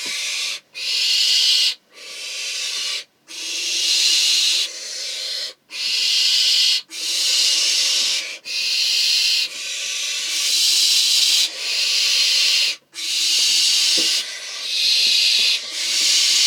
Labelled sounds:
Western Barn Owl (Tyto alba)
- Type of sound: begging call